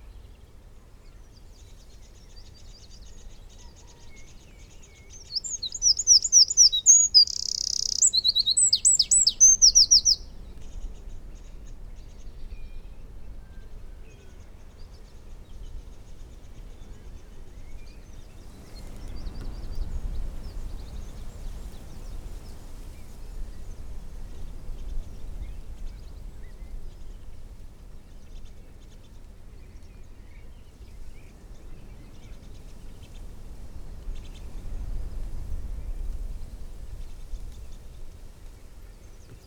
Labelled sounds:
Eurasian Wren (Troglodytes troglodytes)